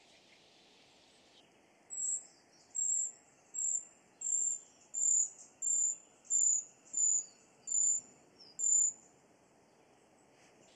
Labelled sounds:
Eurasian Treecreeper (Certhia familiaris)
- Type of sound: call
- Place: Aberdeen, Aberdeen City, Scotland, United Kingdom
- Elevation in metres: 0
- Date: 2017-10-15 08:00